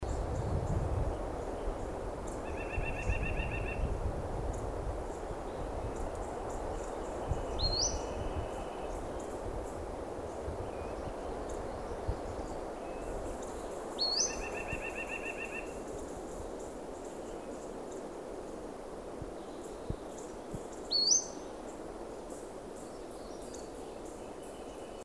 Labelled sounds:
White-breasted Nuthatch (Sitta carolinensis)
- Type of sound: song
- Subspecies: alexandrae
- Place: La Corona Arriba, Sierra San Pedro Martir, Baja California, Mexico
- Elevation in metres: 2400
- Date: 2006-05-09